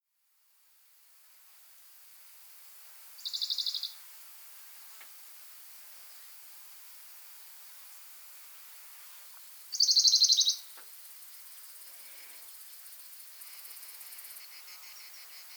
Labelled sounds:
Western Bonelli's Warbler (Phylloscopus bonelli)
- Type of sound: call
- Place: Serranía de Ronda (near Parauta), Málaga, Andalucía, Spain
- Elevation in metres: 1100
- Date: 2018-07-27 11:16
- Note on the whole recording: recording shortened